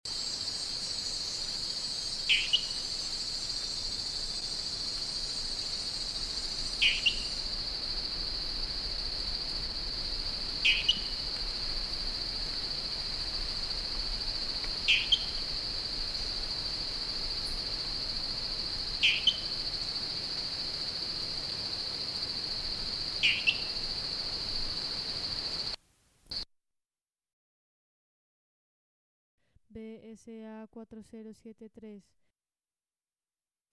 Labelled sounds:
Dwarf Tyrant-Manakin (Tyranneutes stolzmanni)
- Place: PNN Chiribiquete, río Mesay Puerto abeja, Colombia
- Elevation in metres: 350
- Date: 1999-01-06